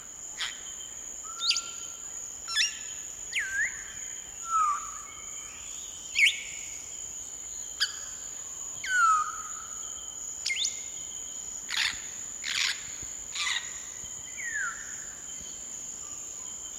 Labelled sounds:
Grey Parrot (Psittacus erithacus)
- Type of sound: flight call
- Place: Santo Antonio, Principe, Sao Tome
- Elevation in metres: 110
- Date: 2016-07-17 17:36